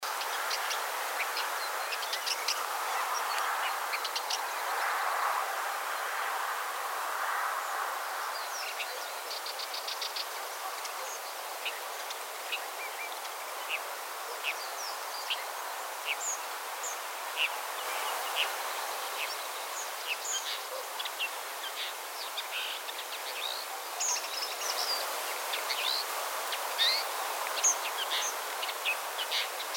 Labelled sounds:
Woodchat Shrike (Lanius senator)
- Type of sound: call, song
- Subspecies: badius
- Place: Pla de Mallorca (near Santa Margalida), Illes Balears, Illes Balears, Spain
- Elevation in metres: 20
- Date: 2016-04-24 07:30
- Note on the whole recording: The bird did a loud, repeated and perfect imitation of a great reed warbler Acrocephalus arundinaceus, but flew off when I raised my microphone. After that he kept his distance